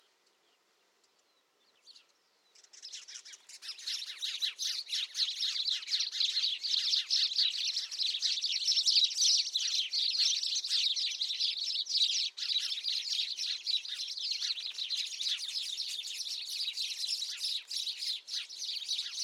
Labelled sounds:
House Sparrow (Passer domesticus)
- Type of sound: call
- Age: adult
- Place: Arrondissement de Fontenay-le-Comte (near Triaize), Vendée, Pays de la Loire, France
- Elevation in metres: 0
- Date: 2023-04-27 15:49